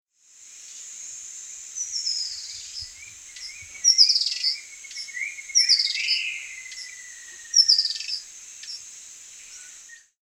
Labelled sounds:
American Pygmy Kingfisher (Chloroceryle aenea)